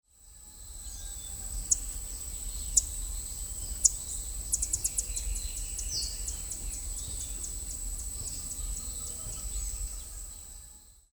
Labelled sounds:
Golden-hooded Tanager (Stilpnia larvata)
- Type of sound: flight call
- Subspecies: fanny
- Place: Esmeraldas: Playa de Oro, village and vicinity, Río Santiago, Ecuador
- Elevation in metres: 60
- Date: 1997-12-01